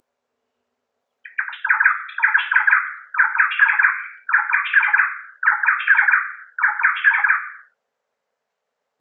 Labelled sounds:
Thrush-like Wren (Campylorhynchus turdinus)
- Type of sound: song
- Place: ribeirão chiqueirão, Rosário Oeste, Mato Grosso, Brazil
- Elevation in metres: 220
- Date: 2013-07-04 08:00